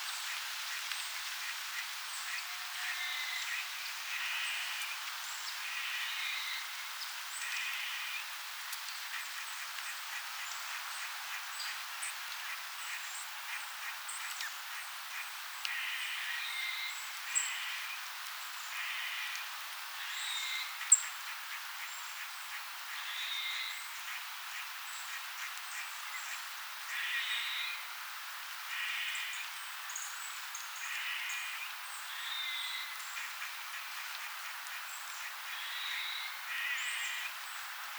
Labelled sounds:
Dark-eyed Junco (Junco hyemalis)
- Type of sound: call